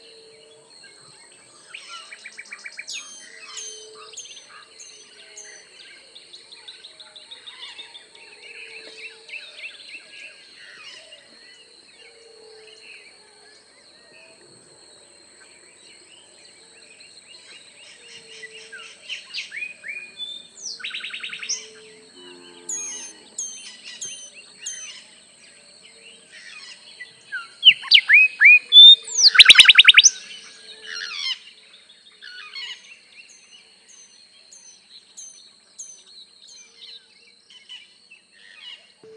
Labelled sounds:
White-fronted Amazon (Amazona albifrons)
- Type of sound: call